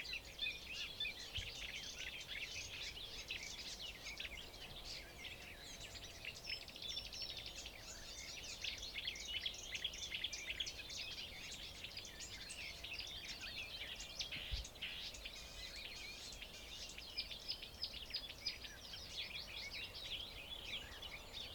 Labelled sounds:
Marsh Warbler (Acrocephalus palustris)
- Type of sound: song